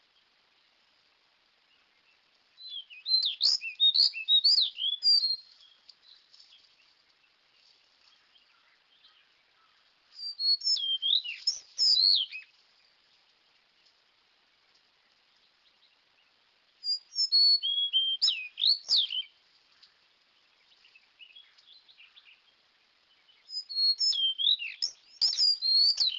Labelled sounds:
White-bellied Blue Robin (Sholicola albiventris)
- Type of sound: song